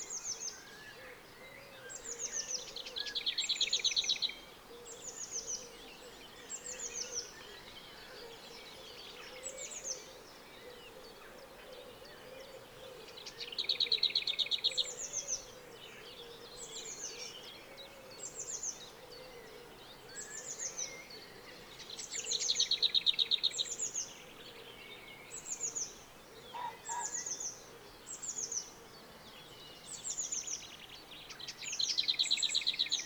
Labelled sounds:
Lesser Whitethroat (Curruca curruca)
- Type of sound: song